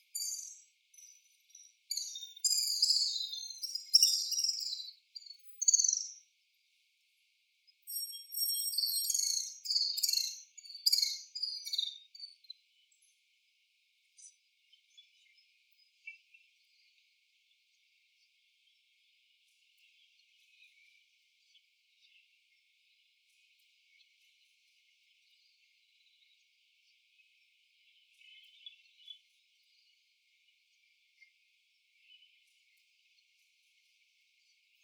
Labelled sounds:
House Swift (Apus nipalensis)
- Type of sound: call